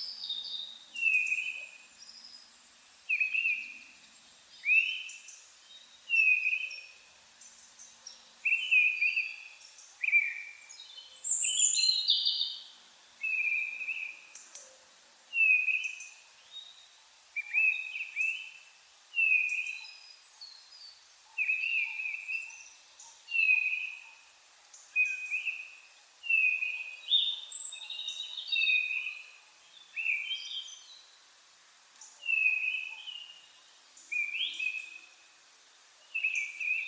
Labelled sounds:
Mistle Thrush (Turdus viscivorus)